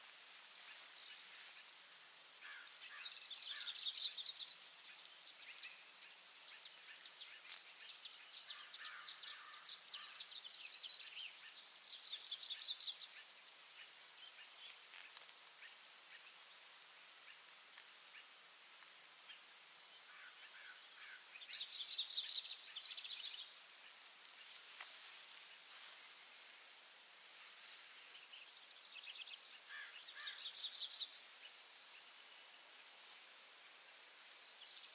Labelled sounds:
Audubon's Warbler (Setophaga auduboni)
- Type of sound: song
- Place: YMCA of the Rockies, United States
- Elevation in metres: 2400
- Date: 2015-07-10 06:00